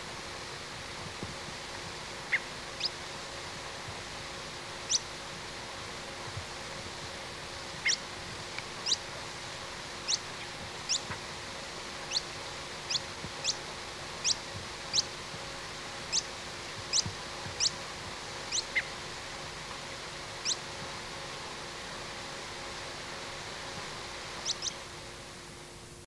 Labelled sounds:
Sharp-billed Canastero (Asthenes pyrrholeuca)
- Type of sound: call